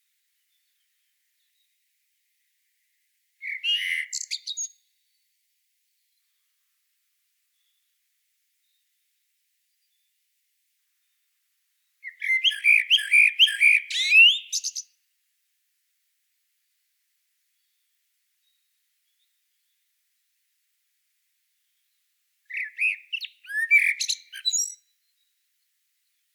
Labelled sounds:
Common Blackbird (Turdus merula)
- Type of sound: song